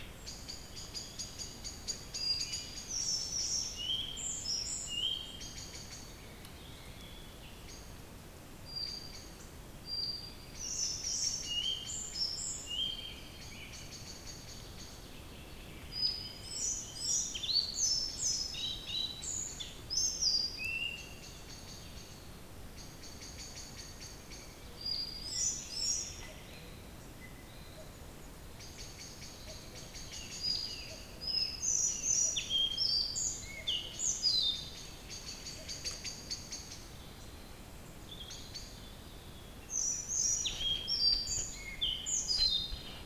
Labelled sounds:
Collared Flycatcher (Ficedula albicollis)
- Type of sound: song